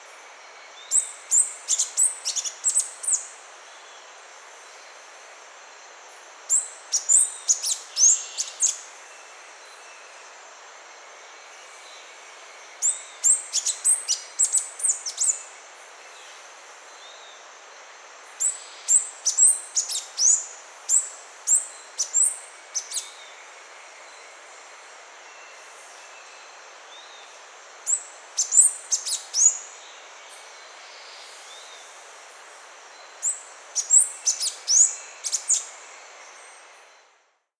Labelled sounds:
Dusky-faced Tanager (Mitrospingus cassinii)
- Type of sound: song
- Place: Rio Claro reserve, San Francisco, Antioquia, Colombia
- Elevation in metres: 320
- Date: 2018-07-10 06:00